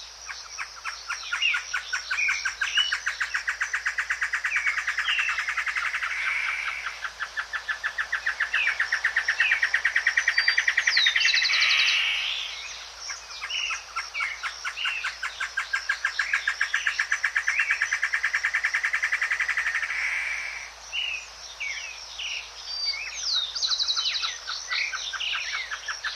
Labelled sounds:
Great Antshrike (Taraba major)
- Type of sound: song